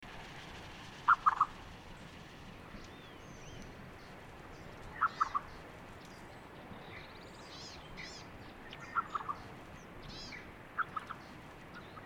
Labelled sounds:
Black-faced Sandgrouse (Pterocles decoratus)
- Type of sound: call
- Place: Dawa River, Ethiopia
- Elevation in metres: 750
- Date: 2015-01-05 07:45
- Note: natural vocalization; calls from one of five birds flying over the river